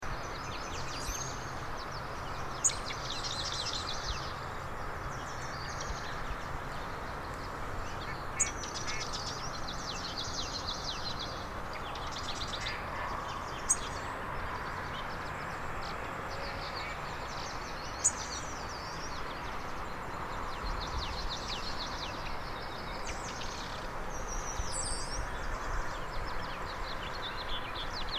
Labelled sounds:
Brown-headed Cowbird (Molothrus ater)
- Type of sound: call
- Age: nestling
- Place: Swan Lake, Victoria, Vancouver Island, BC, Canada
- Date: 2012-07-11 05:52
- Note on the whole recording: calls given from fledgling while perched on its own. Recorded on a Marantz PMD661 recorder using a Sennheiser ME66 microphone